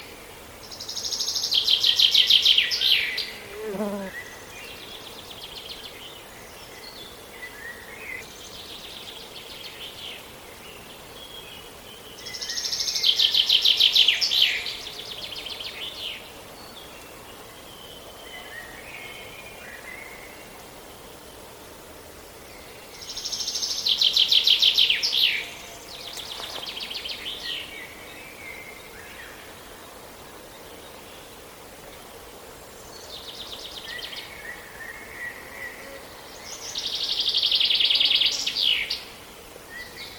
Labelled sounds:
Common Chaffinch (Fringilla coelebs)
- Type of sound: song
- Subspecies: coelebs
- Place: Kuligow, Mazowieckie region, Poland
- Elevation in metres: 60
- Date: 2011-05-28